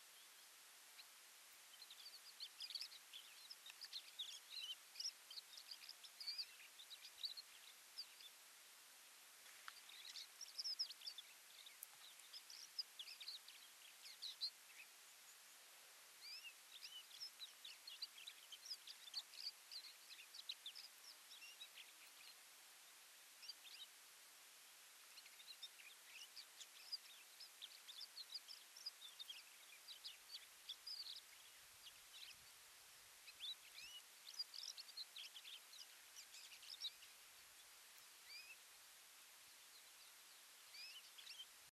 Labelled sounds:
Atlantic Canary (Serinus canaria)
- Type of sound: song